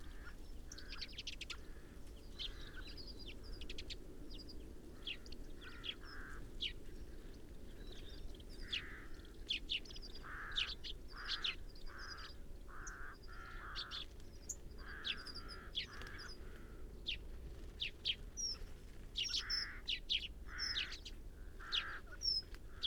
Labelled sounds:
Eurasian Tree Sparrow (Passer montanus)
- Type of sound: call